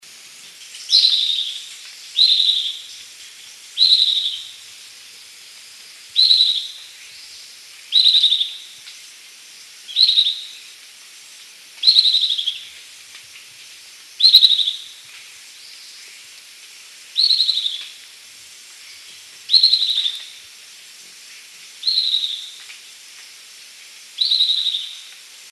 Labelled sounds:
Scaled Antbird (Drymophila squamata)
- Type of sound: alarm call
- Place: CEPLAC Una, Una, Bahia, Brazil
- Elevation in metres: 80
- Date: 2008-06-22 9:05
- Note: DCB 621-12B, while mobbing Glaucidium minutissimum